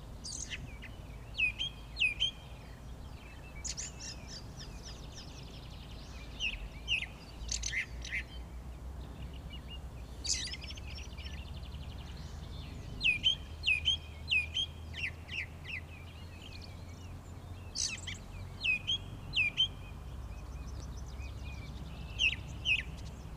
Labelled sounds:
Ring Ouzel (Turdus torquatus)
- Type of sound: song